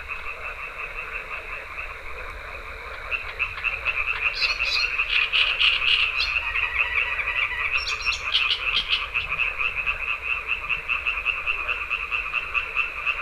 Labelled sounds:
Great Reed Warbler (Acrocephalus arundinaceus)
- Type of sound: song